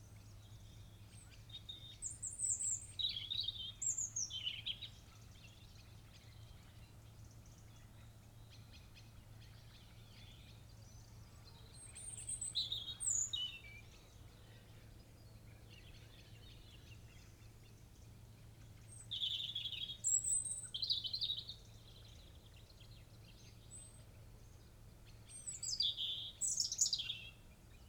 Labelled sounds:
European Robin (Erithacus rubecula)
- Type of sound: song